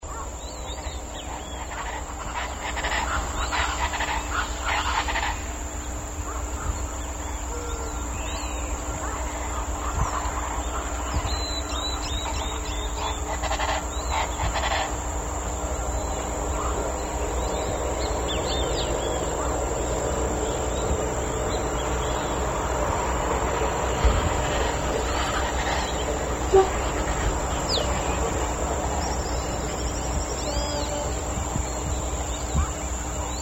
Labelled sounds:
Colombian Chachalaca (Ortalis columbiana)
- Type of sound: song
- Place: Betulia, Santander Department, Colombia
- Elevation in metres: 190
- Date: 2014-02-12 09:00